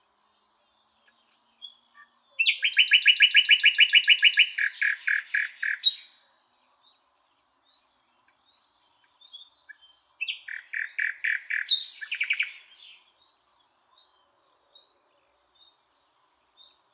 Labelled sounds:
Common Nightingale (Luscinia megarhynchos)
- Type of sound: song